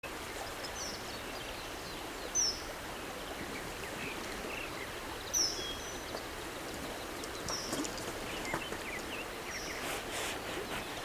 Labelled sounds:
Common Kingfisher (Alcedo atthis)
- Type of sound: flight call
- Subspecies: bengalensis
- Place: Mikhaylovskiy rayon, Primorskiy kray, Russian Federation
- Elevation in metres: 260
- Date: 2015-04-28 09:30